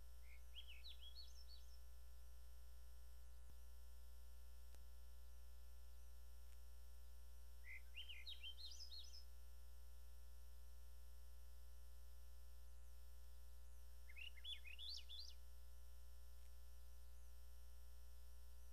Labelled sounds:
Swainson's Thrush (Catharus ustulatus)
- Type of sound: song